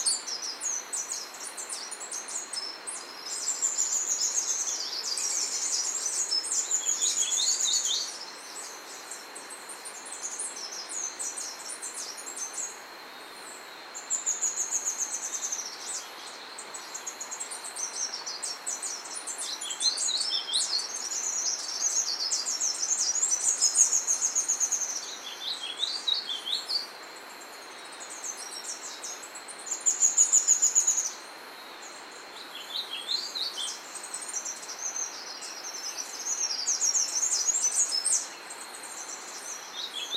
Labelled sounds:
Three-striped Warbler (Basileuterus tristriatus)
- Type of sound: song